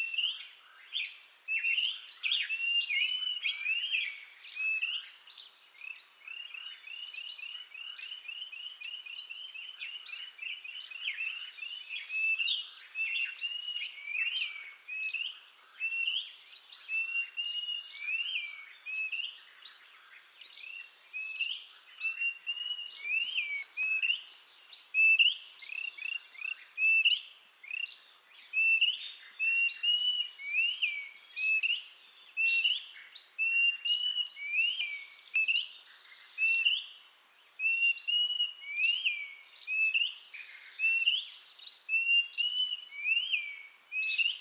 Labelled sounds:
Greater Pewee (Contopus pertinax)
- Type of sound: dawn song